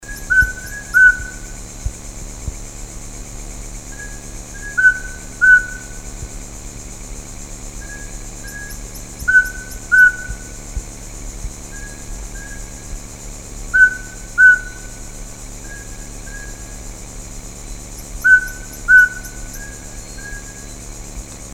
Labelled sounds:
Mountain Scops Owl (Otus spilocephalus)
- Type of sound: call
- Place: Zhemgang, Zhemgang District, Bhutan
- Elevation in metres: 1200
- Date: 2020-05-08 18:00